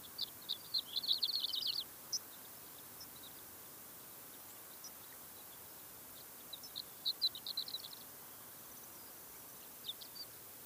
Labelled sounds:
White-crowned Sparrow (Zonotrichia leucophrys)